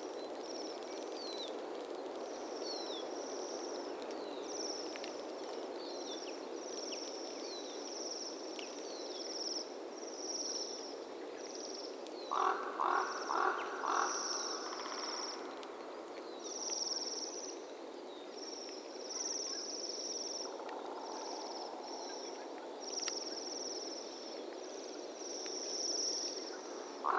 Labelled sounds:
Bohemian Waxwing (Bombycilla garrulus)